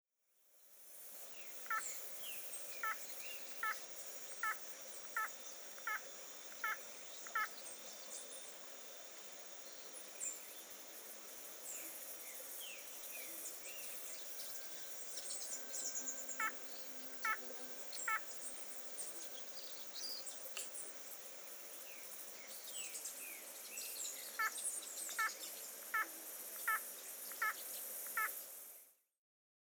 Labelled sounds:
Rio de Janeiro Antbird (Cercomacra brasiliana)
- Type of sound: song
- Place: Boa Nova, State of Bahia, Brazil
- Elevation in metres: 800
- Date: 2022-10-29 13:25